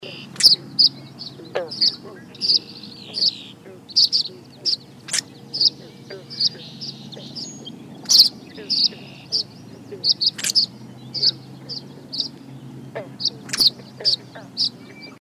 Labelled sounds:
Tree Swallow (Tachycineta bicolor)
- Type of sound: begging call
- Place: Dryden (near Ithaca), Tompkins County, New York, United States
- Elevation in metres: 340
- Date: 2019-06-19 10:30
- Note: Part of XC482624 where the birds are attacking me as I was on their "property". Several times went a few inches from me giving a sharp get away from me notes